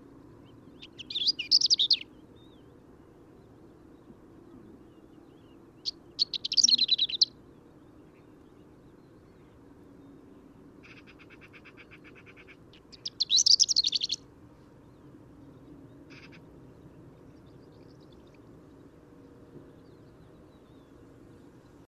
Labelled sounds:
Greater Short-toed Lark (Calandrella brachydactyla)
- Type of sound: song